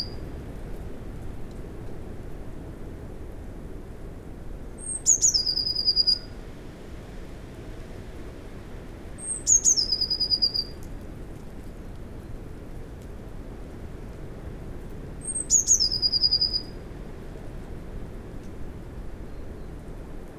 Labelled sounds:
Eurasian Blue Tit (Cyanistes caeruleus)
- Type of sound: song